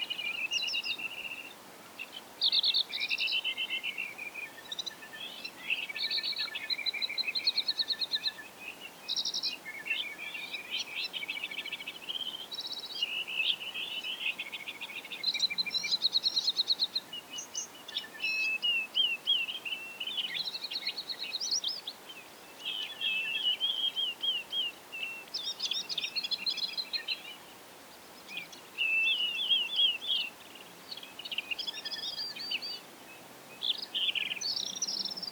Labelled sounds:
Melodious Lark (Mirafra cheniana)